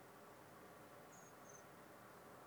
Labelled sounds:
Common Blackbird (Turdus merula)
- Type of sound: flight call
- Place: Monument A Georges Brugmann (near Jette), Bruxelles, Belgium
- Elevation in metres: 40
- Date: 2018-10-19 02:13